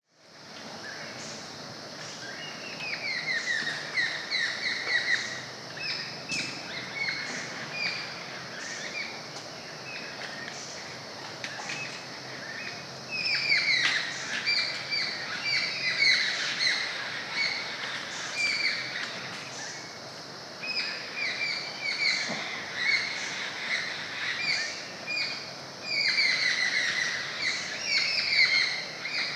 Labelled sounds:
Jungle Babbler (Argya striata)
- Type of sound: call
- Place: Bardiya National Park, Bardiya, Lumbini Province, Nepal
- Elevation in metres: 170
- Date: 2023-02-26 17:30